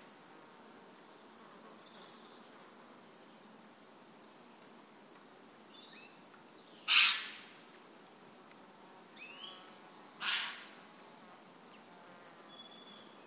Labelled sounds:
Eurasian Jay (Garrulus glandarius)
- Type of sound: call